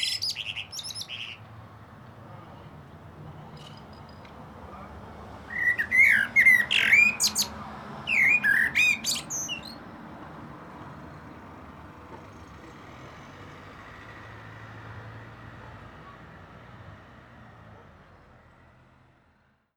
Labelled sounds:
Common Blackbird (Turdus merula)